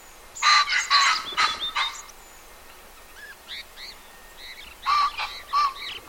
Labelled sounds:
Common Pheasant (Phasianus colchicus)
- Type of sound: call
- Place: Beishan National Forest Park, Haidong, Qinghai, China
- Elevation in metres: 3200
- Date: 2014-07-01 10:00